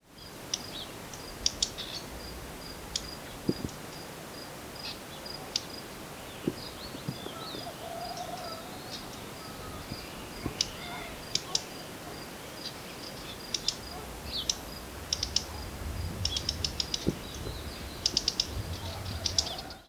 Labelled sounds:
Common Redstart (Phoenicurus phoenicurus)
- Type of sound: call
- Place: Junqueira--Sapal da Moita, Castro Marim, Faro, Portugal
- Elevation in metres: 0
- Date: 2022-09-04 08:26